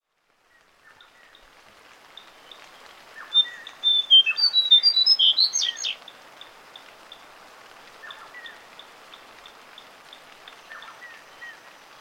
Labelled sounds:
Lesser Shortwing (Brachypteryx leucophris)
- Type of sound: song
- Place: KM34.5 Ridge Fork, Doi Inthanon National Park, Thailand
- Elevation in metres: 1600
- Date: 2014-07-08 14:30
- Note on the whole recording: Probably the same bird as XC403453